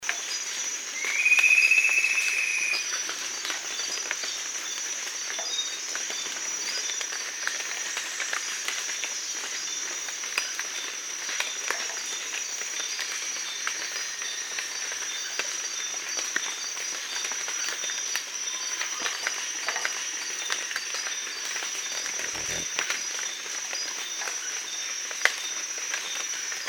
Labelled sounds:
Curve-billed Scythebill (Campylorhamphus procurvoides)
- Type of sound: song
- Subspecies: multostriatus
- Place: Cristalino Jungle Lodge, MT, Brazil
- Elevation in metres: 250
- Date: 2003-11-27 05:00